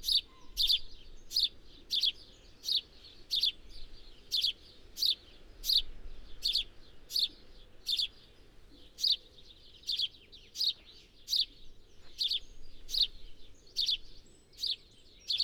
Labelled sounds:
House Sparrow (Passer domesticus)
- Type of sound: song